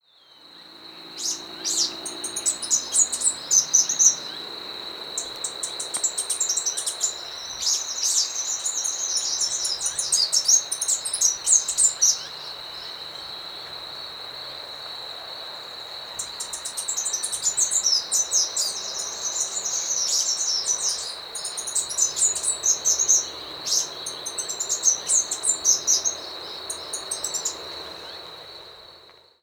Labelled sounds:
Three-striped Warbler (Basileuterus tristriatus)
- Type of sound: song
- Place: Antioquia, Municipio de Yarumal, Vereda Corcovado, carretera entre el Alto de Ventanas y el Cedro, Finca Villa Nueva., Colombia
- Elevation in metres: 2100
- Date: 2013-05-25 06:00
- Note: Maraña, borde bosque.Reference:OHMYA _0589